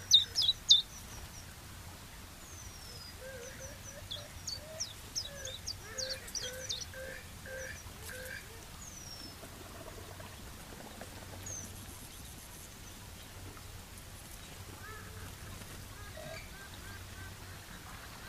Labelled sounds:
Western Swamphen (Porphyrio porphyrio)
- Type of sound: call